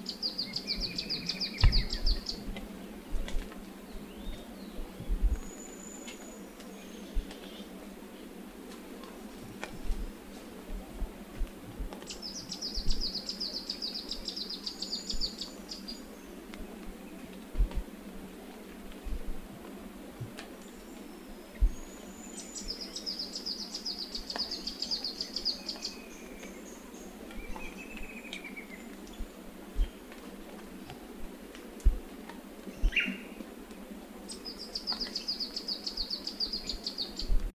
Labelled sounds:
Streak-capped Antwren (Terenura maculata)
- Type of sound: call